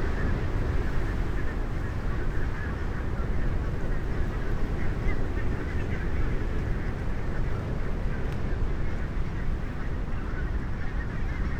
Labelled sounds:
Barnacle Goose (Branta leucopsis)